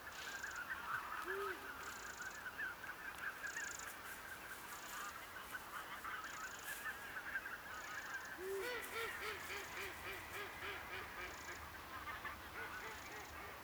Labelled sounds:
Eurasian Eagle-Owl (Bubo bubo)
- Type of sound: call, duet, song
- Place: Marchegg (near Markthof), Gänserndorf, Niederösterreich, Austria
- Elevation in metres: 140
- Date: 2023-02-18 17:30